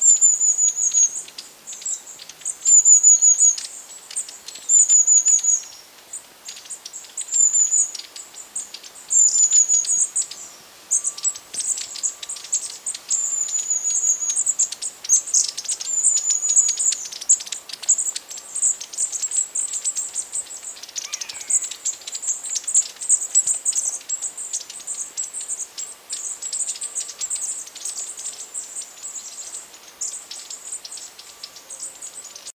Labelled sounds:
Long-tailed Tit (Aegithalos caudatus)